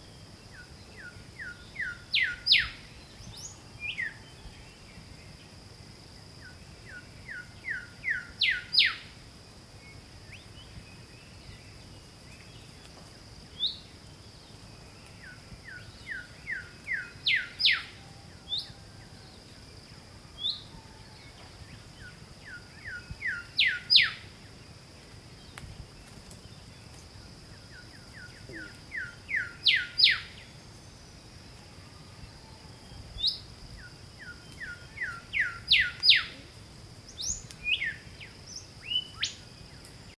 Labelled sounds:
Australian Golden Whistler (Pachycephala pectoralis)
- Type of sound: song